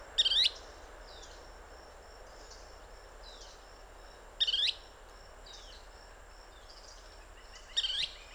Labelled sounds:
Thick-billed Kingbird (Tyrannus crassirostris)
- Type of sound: call
- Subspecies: pompalis
- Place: Isla del Rey, Nayarit, San Blas, Nayarit, Mexico
- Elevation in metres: 10
- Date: 2019-02-01 10:00